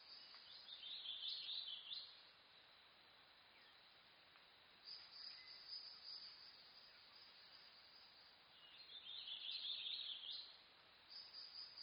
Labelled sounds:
Rufous-naped Greenlet (Pachysylvia semibrunnea)
- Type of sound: song
- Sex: female
- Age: adult
- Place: Apia, Apía, Risaralda, Colombia
- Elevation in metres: 1900
- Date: 2020-07-19 08:00